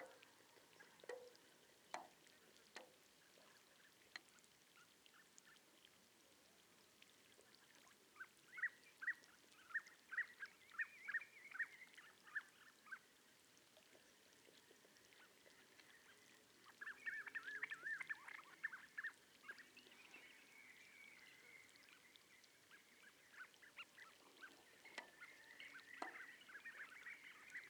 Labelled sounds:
Common Ringed Plover (Charadrius hiaticula)